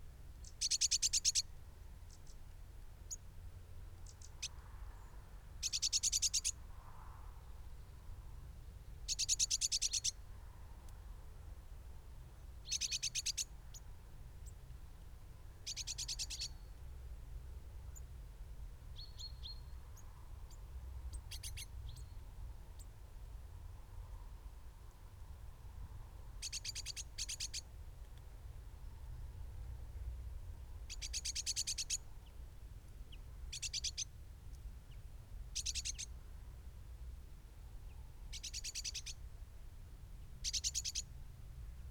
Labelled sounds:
Eurasian Blue Tit (Cyanistes caeruleus)
- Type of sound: call